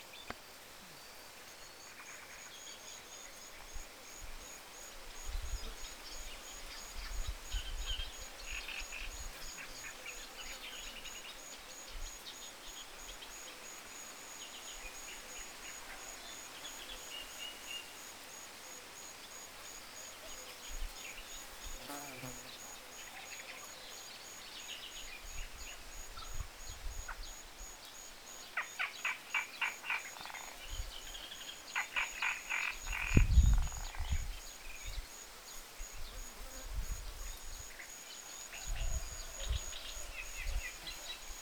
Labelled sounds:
Reed Cricket (Natula averni)
- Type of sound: calling song
- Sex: male
- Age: adult
- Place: (Andalucia), NE El Rocio, along Arroyo de Palmosa, 2014-05-11 loc.4, Spain
- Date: 2014-05-11 17:45